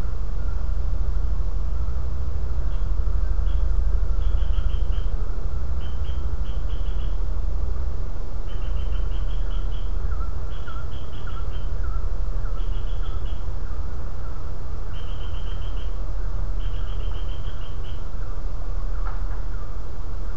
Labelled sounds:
Black Tinamou (Tinamus osgoodi)
- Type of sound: song